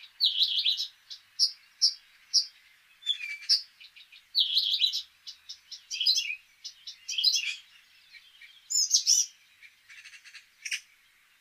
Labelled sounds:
Blyth's Reed Warbler (Acrocephalus dumetorum)
- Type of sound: song